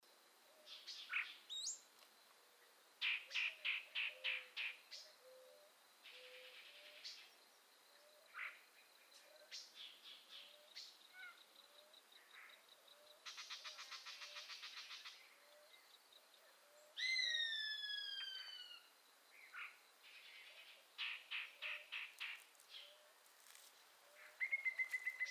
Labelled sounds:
Pacific-slope Flycatcher (Empidonax difficilis)
- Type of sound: call
- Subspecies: difficilis
- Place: San Bernardino National Wildlife Refuge, Cochise County, Arizona, United States
- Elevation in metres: 1100
- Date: 2012-06-07 08:06